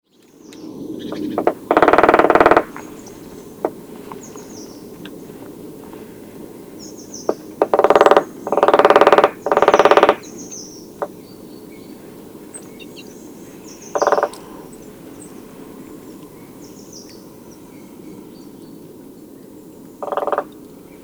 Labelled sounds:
Lesser Spotted Woodpecker (Dryobates minor)
- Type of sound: drumming
- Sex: male
- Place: Stange, Hedmark, Norway
- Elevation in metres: 150
- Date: 2018-03-16 12:00